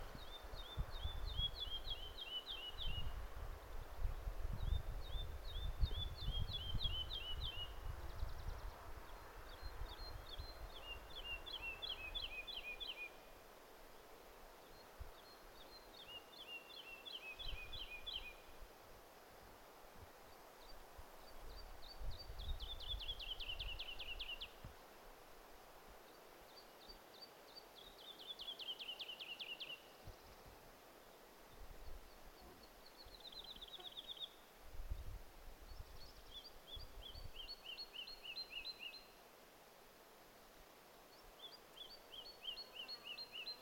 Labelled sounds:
Woodlark (Lullula arborea)
- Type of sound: song
- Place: Serranía de Cuenca (La Huérguina), Cuenca, Castilla-La Mancha, Spain
- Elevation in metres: 1200
- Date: 2021-06-12 11:00